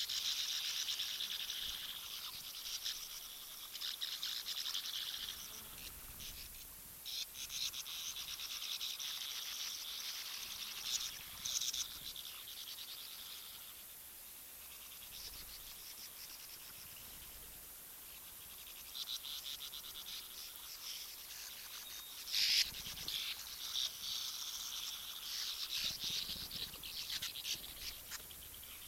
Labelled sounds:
Sand Martin (Riparia riparia)